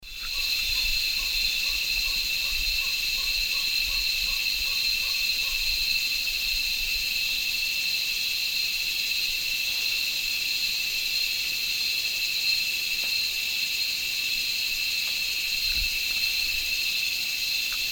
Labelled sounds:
Slaty-tailed Trogon (Trogon massena)
- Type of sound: song
- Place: Parque Nacional Patuca, Las Marías Abajo forest patch, Olancho, Honduras
- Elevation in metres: 320
- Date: 2014-04-19 09:30
- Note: Incomplete song bout